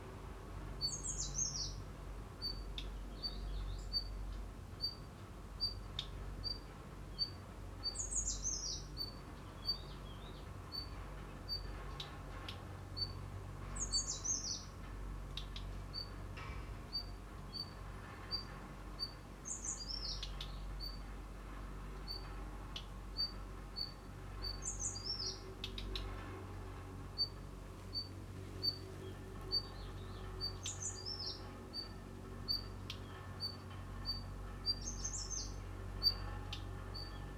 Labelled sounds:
Rufous-gorgeted Flycatcher (Ficedula strophiata)
- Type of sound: call
- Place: Wawu Shan (summit), Sichuan, China
- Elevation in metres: 1700
- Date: 2022-06-08 16:32